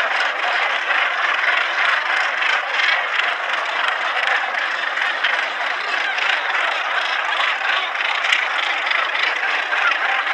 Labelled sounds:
Northern Gannet (Morus bassanus)
- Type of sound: call